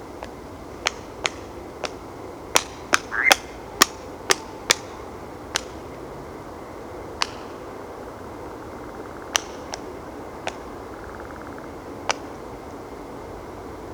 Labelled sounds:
European Nightjar (Caprimulgus europaeus)